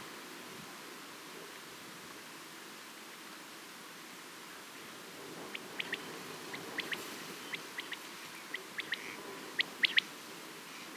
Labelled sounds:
Common Quail (Coturnix coturnix)
- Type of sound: song